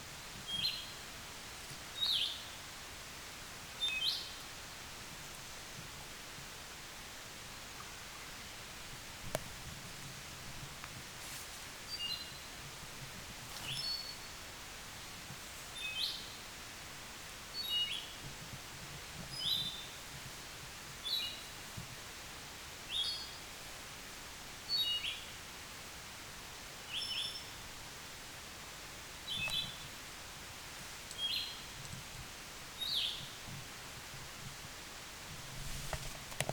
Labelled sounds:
Andean Solitaire (Myadestes ralloides)
- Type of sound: song